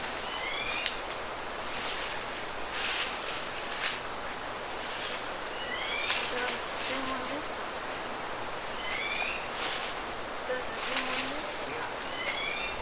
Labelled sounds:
Spectacled Thrush (Turdus nudigenis)
- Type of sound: call
- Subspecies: nudigenis
- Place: Ravine la Chaloupe, near Des Barra, St. Lucia, St Lucia
- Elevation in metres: 220
- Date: 1994-04-23